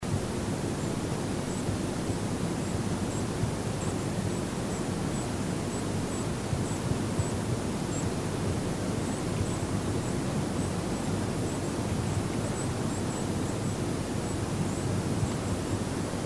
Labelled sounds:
Rusty-bellied Brushfinch (Atlapetes nationi)
- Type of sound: call
- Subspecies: brunneiceps
- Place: Arequipa: above Chuquibamba, Peru
- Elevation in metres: 3600
- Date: 1987-05-08
- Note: Ref. tape 5A 471-495, 511-515